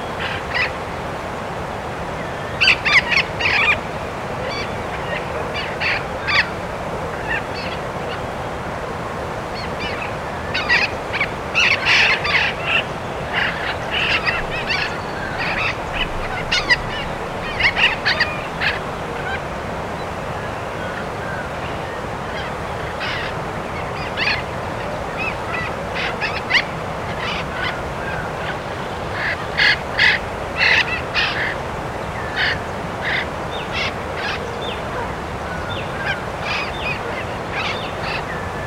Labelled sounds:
Yellow-eared Parrot (Ognorhynchus icterotis)
- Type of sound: call